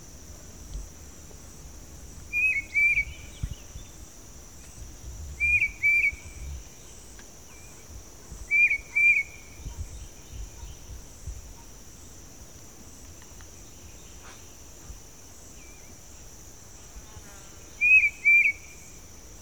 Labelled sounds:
Tufted Titmouse (Baeolophus bicolor)
- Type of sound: song